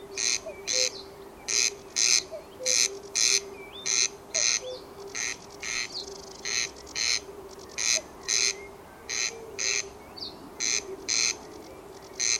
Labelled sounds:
Corn Crake (Crex crex)
- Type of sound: song